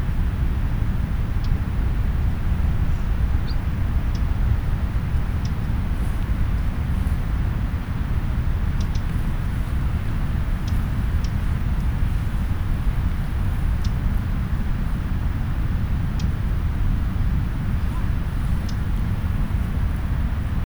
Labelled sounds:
Lesser Whitethroat (Curruca curruca)
- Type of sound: call